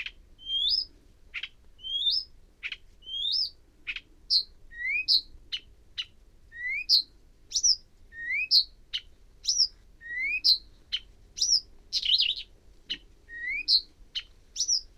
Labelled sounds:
Blyth's Reed Warbler (Acrocephalus dumetorum)